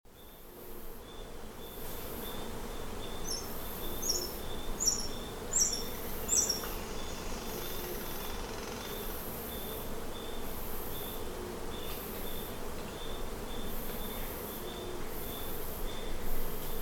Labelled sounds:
Streak-necked Flycatcher (Mionectes striaticollis)